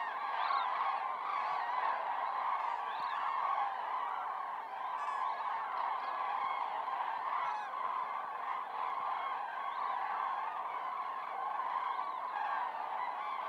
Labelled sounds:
Common Crane (Grus grus)